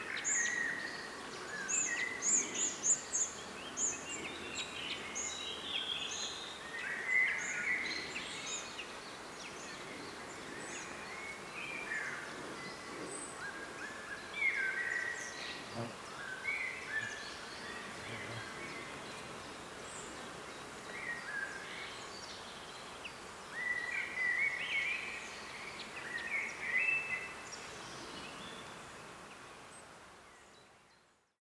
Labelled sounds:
Red Crossbill (Loxia curvirostra)
- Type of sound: call